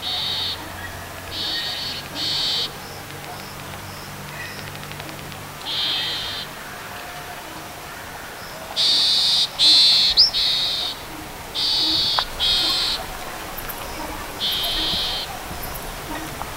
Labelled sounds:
Mackinnon's Shrike (Lanius mackinnoni)
- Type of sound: call